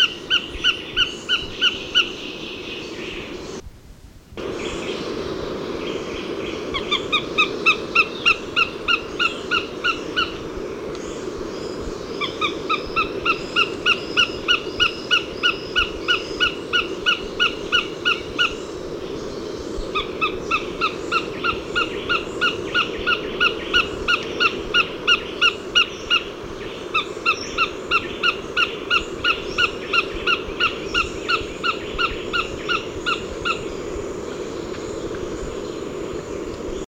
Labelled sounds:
Choco Tapaculo (Scytalopus chocoensis)
- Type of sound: song